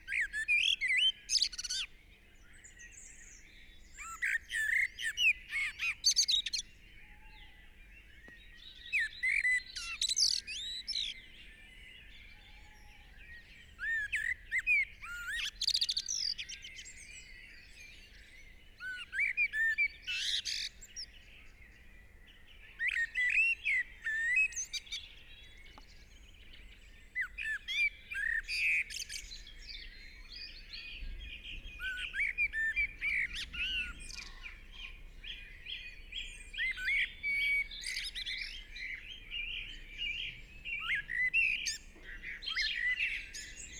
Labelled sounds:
Common Blackbird (Turdus merula)
- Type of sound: song